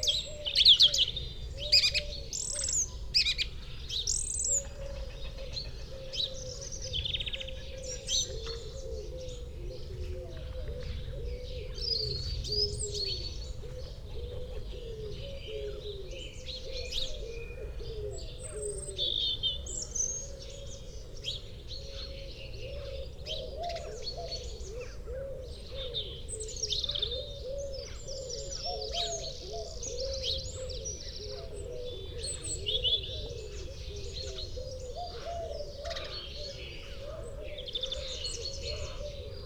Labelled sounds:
Song Thrush (Turdus philomelos)
- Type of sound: song